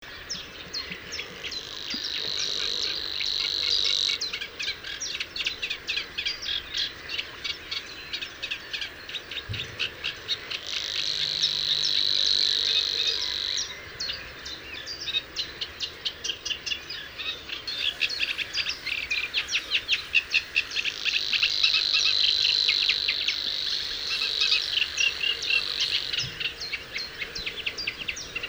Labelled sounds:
Savi's Warbler (Locustella luscinioides)
- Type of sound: song
- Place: Saint-Michel-en-Brenne, Indre, Centre, France
- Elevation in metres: 90
- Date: 2013-06-12 06:00